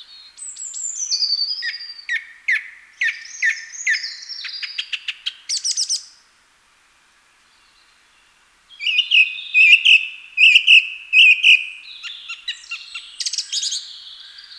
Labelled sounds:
Song Thrush (Turdus philomelos)
- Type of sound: song